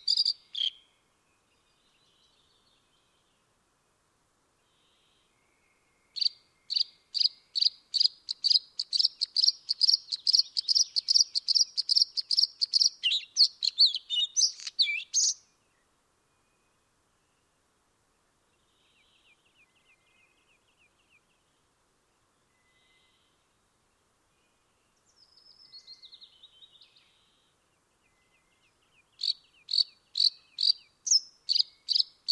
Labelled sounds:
Bluethroat (Luscinia svecica)
- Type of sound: song